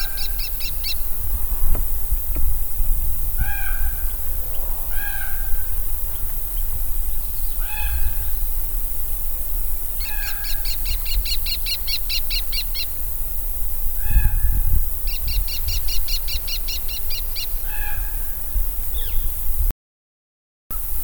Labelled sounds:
American Kestrel (Falco sparverius)